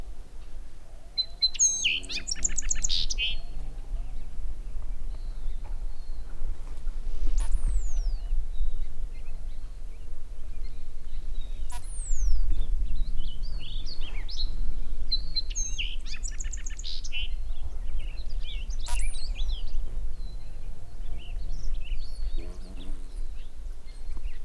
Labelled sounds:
Calliope Hummingbird (Selasphorus calliope)
- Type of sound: song
- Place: Carman Valley, Sierra County, California, United States
- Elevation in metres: 1520
- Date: 2010-06-17 07:15
- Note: Bird was performing 'U' flight display. Listen for the tiny 'tick' note in the middle of the whine made at the base of the 'U'-shaped flight pattern